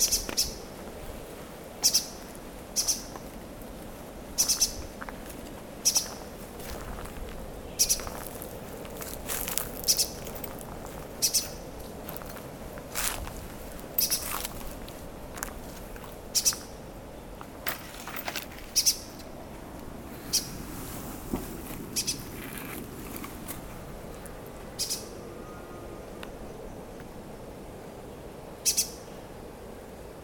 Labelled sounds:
Streaky-breasted Spiderhunter (Arachnothera affinis)
- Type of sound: call
- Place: Meru Betiri National Park Java, Indonesia
- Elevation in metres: 5
- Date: 2018-10-21 09:30